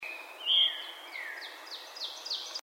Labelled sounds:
Veery (Catharus fuscescens)
- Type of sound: call
- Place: Mount Holly, NJ, United States
- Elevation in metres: 20
- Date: 2008-05-29